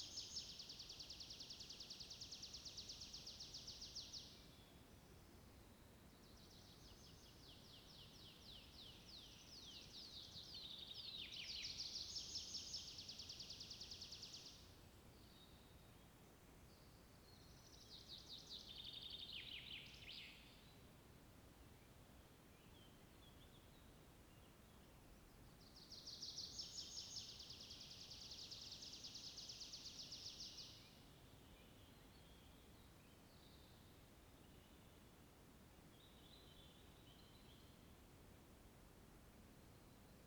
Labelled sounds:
Tree Pipit (Anthus trivialis)
- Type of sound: song